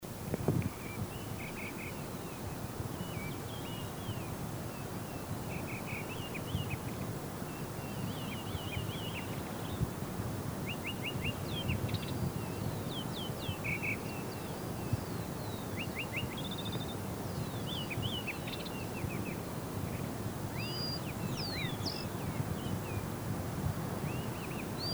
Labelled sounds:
Great Thrush (Turdus fuscater)
- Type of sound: song
- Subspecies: ockendeni
- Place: Puno: between Limbani and Inca Mine, Peru
- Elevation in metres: 2800
- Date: 1987-03-29